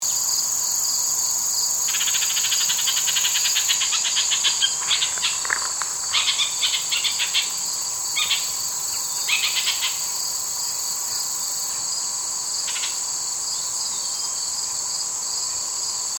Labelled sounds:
Baltimore Oriole (Icterus galbula)
- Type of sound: call
- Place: Tama (near Burlington), Des Moines, Iowa, United States
- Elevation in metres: 220
- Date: 2020-08-23 10:30